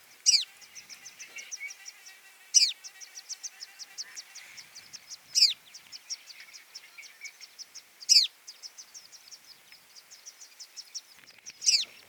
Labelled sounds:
Orange-breasted Sunbird (Anthobaphes violacea)
- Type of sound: call